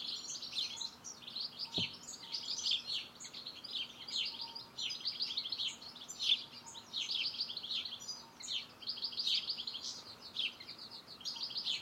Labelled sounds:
House Sparrow (Passer domesticus)